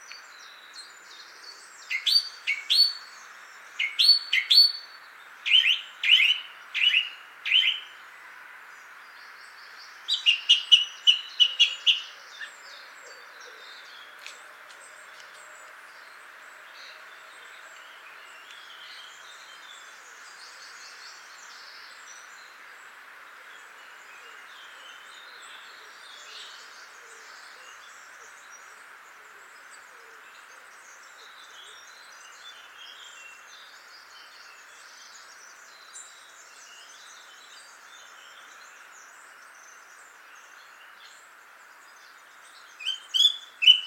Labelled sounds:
Song Thrush (Turdus philomelos)